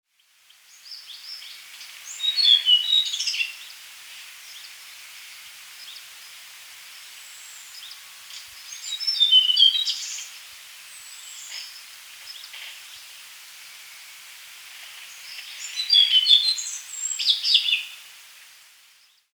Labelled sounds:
Tickell's Blue Flycatcher (Cyornis tickelliae)
- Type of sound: song
- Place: Ranthambore, Rajastan, India
- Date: 2003-12-03